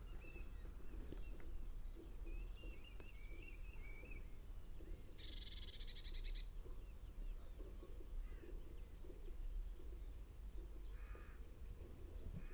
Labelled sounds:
European Golden Plover (Pluvialis apricaria)
- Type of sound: flight call
- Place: Ryedale District (near West Heslerton), North Yorkshire, England, United Kingdom
- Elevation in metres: 170
- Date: 2016-04-04 07:09
- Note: Golden plover call ... not filtered ... parabolic